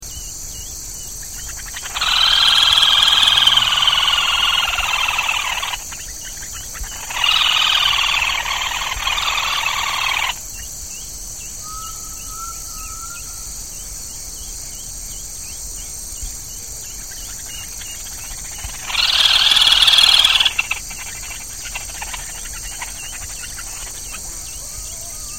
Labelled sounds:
Rufous-sided Crake (Laterallus melanophaius)
- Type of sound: song
- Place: Estancia Las Madres, Santa Cruz, Bolivia
- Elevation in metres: 500
- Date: 1994-03-10 18:15
- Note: Certainty: 99%. After playback. Not seen. At the edge of a marsh